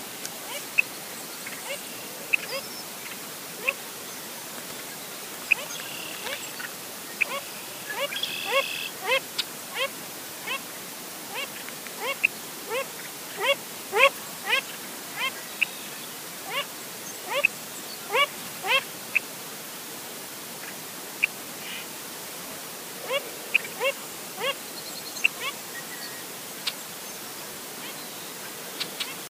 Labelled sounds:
Wilson's Phalarope (Phalaropus tricolor)
- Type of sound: call